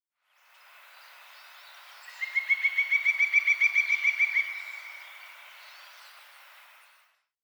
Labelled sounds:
Pileated Woodpecker (Dryocopus pileatus)
- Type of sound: call
- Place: Chevron Meadow (Crane Flat), Yosemite National Park, California, United States
- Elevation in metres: 1900
- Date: 2013-05-14 06:43